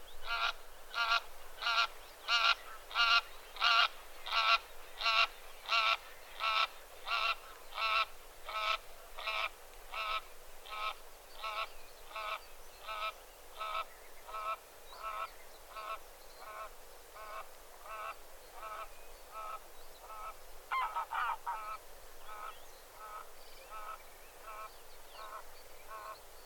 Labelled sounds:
Greylag Goose (Anser anser)
- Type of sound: flight call
- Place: Mścichy, Gmina Radziłów, grajewski, podlaskie, Poland
- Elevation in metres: 100
- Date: 2019-04-30 18:30
- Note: 9 ex. flying